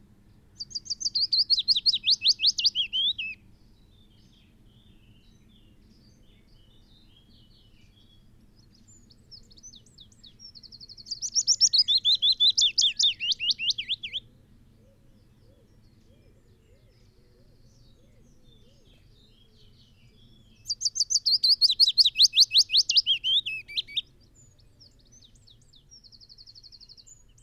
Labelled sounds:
Willow Warbler (Phylloscopus trochilus)
- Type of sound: song